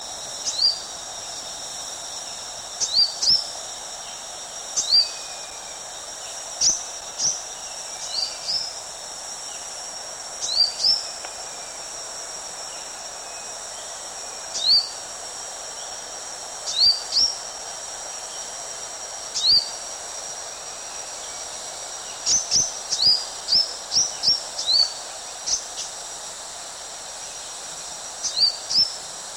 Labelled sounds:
Ruby-cheeked Sunbird (Chalcoparia singalensis)
- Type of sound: call
- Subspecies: borneana
- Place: Sabah, Malaysia
- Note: Previously published on AVoCet as AV4824. Certainty: slightly less than 100%. ID determined by: not specifically indicated; recordist normally sees birds recorded and indicates if any question; does not closely match references. GPS: very rough estimate from Google Earth